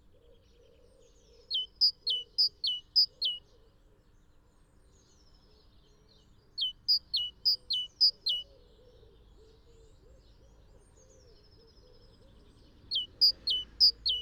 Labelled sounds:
Great Tit (Parus major)